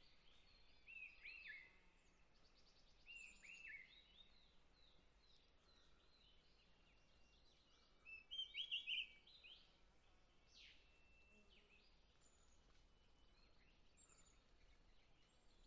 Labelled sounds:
Dusky Fulvetta (Schoeniparus brunneus)
- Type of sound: song